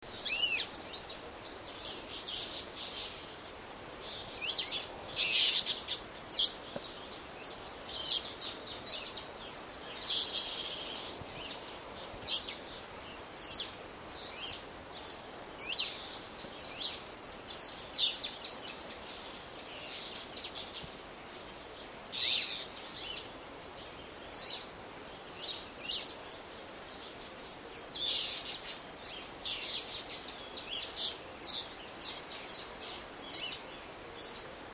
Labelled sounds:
Speckled Mousebird (Colius striatus)
- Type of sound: call
- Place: Gigiri, Nairobi, Kenya
- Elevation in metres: 1666
- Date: 2012-01-16
- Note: Flock of a dozen birds